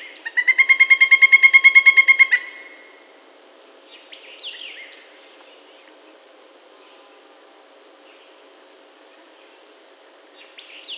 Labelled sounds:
Pileated Woodpecker (Dryocopus pileatus)